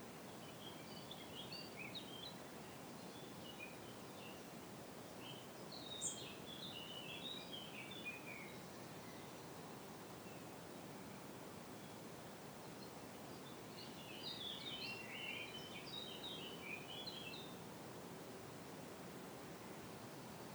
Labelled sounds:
Spotted Flycatcher (Muscicapa striata)